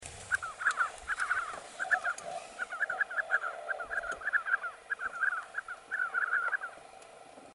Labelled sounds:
Spotted Sandgrouse (Pterocles senegallus)
- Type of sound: alarm call, flight call
- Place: Lodai, Kutch, Gujarat, India
- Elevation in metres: 30
- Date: 2017-02-15 10:00